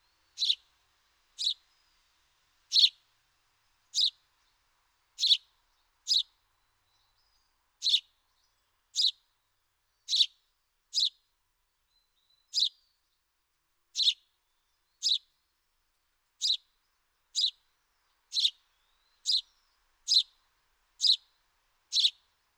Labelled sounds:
House Sparrow (Passer domesticus)
- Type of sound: song